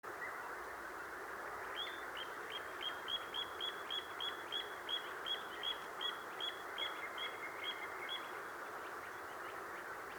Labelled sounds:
Little Ringed Plover (Charadrius dubius)
- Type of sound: call
- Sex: male
- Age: adult
- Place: Mariinsko-Posadskiy rayon, Chuvashia, Russian Federation
- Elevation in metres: 50
- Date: 2023-05-16 23:30